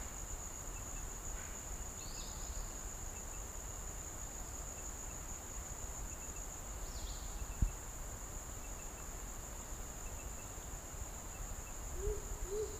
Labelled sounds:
Lemon Dove (Columba larvata)
- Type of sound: song